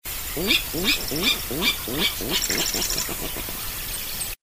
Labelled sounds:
Virginia Rail (Rallus limicola)
- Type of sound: call
- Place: Sasman No. 336 (near Margo), Division No. 10, Saskatchewan, Canada
- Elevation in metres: 550
- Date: 2013-06-10 05:00